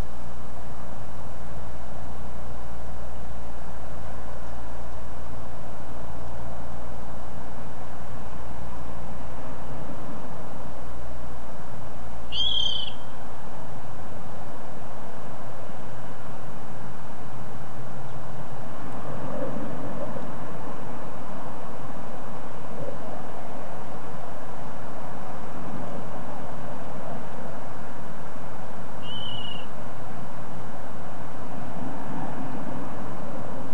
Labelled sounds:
Water Rail (Rallus aquaticus)
- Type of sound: nocturnal flight call